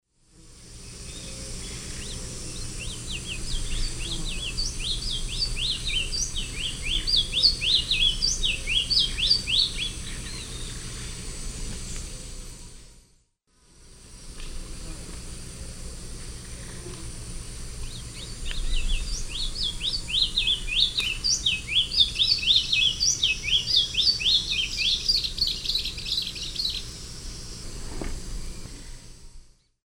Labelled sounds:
Caqueta Seedeater (Sporophila murallae)
- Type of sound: song
- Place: Sucumbíos: 'La Selva Jungle Lodge', n bank Río Napo, Ecuador
- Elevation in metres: 230